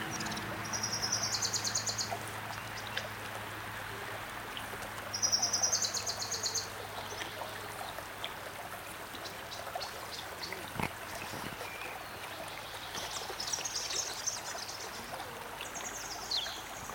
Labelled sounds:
Golden-winged Sunbird (Drepanorhynchus reichenowi)
- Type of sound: song
- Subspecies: reichenowi
- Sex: male
- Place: Kinangop Plateau, Kenya
- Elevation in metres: 2400
- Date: 2023-04-16 10:00